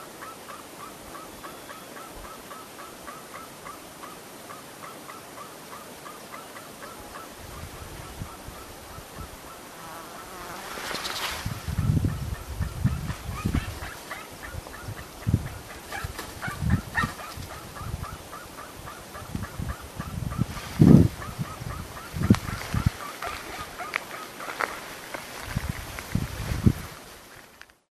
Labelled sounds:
Bearded Guan (Penelope barbata)
- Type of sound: alarm call